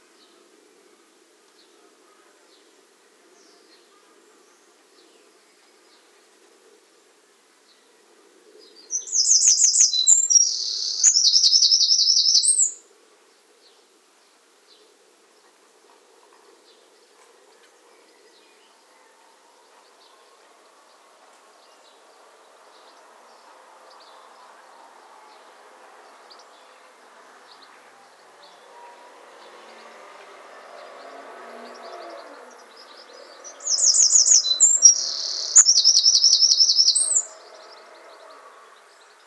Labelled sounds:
Eurasian Wren (Troglodytes troglodytes)
- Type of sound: song